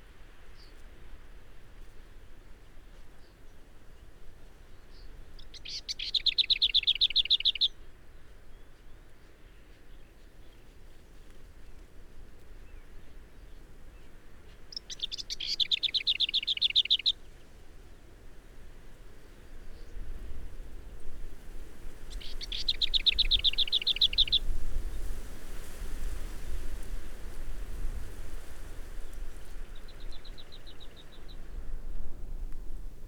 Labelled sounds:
Lesser Whitethroat (Curruca curruca)
- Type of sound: song